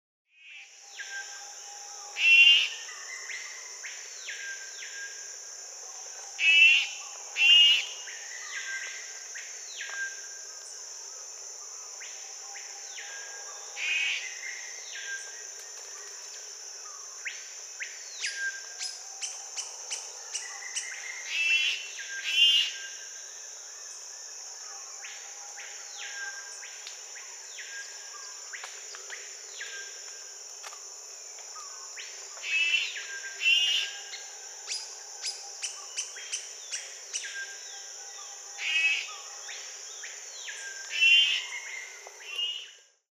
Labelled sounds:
Zimmer's Flatbill (Tolmomyias assimilis)
- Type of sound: song
- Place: ZF2 km 34, 80km north of Manaus, Brazil
- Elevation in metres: 110
- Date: 2014-07-21 07:30